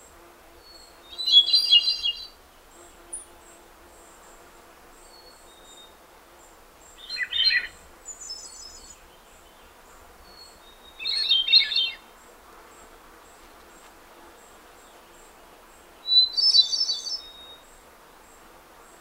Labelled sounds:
Hermit Thrush (Catharus guttatus)
- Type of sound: song